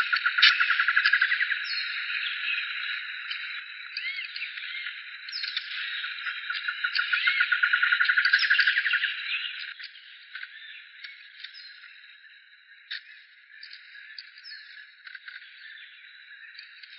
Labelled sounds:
Black-headed Trogon (Trogon melanocephalus)
- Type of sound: song